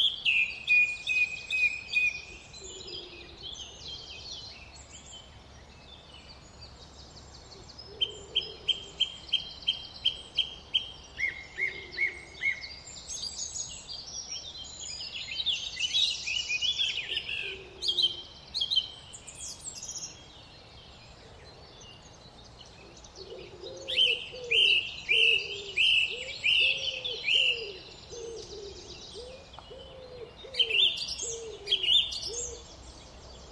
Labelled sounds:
Song Thrush (Turdus philomelos)
- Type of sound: song